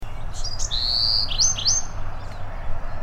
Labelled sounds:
Bewick's Wren (Thryomanes bewickii)
- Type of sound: song
- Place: Swan Lake, Victoria, Vancouver Island, BC, Canada
- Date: 2013-04-14 10:20